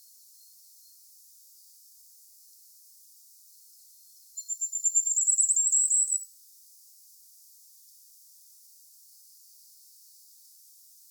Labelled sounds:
Common Firecrest (Regulus ignicapilla)
- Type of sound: song